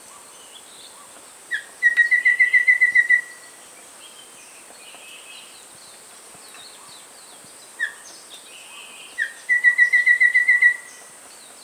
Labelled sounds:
Golden Babbler (Cyanoderma chrysaeum)
- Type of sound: song
- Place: Doi Lang, near Upper Army Checkpoint, Thailand
- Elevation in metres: 2000
- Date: 2014-02-26 14:15